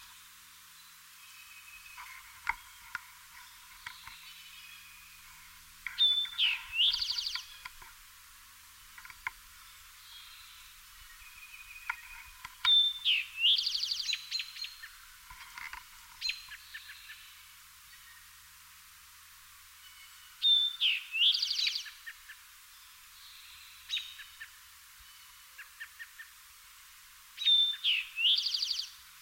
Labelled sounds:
Eastern Towhee (Pipilo erythrophthalmus)
- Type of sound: song